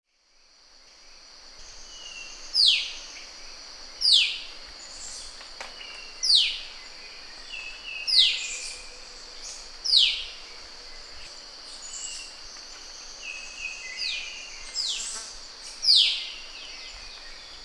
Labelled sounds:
Blackish Cuckooshrike (Edolisoma coerulescens)
- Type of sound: song
- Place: Hamut, Baliuag, Sierra Madre Mountains, Luzon, Philippines
- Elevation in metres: 800